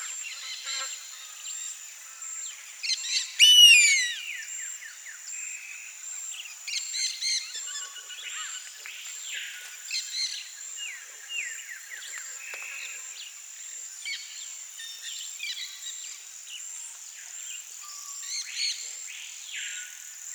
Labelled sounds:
Grey-lined Hawk (Buteo nitidus)
- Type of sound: call